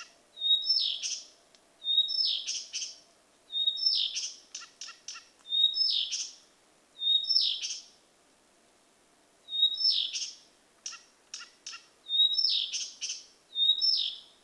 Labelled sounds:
Blyth's Reed Warbler (Acrocephalus dumetorum)